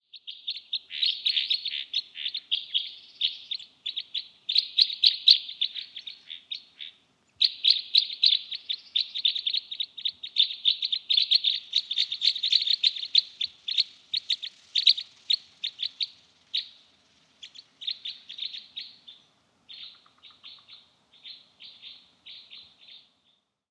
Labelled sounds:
Red Crossbill (Loxia curvirostra)
- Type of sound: flight call, song
- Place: Bådahällan, Umeå Municipality, Västerbotten County, Sweden
- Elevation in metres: 0
- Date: 2023-04-05 08:00
- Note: SNR 57dB (ISO/ITU). Call type N4/C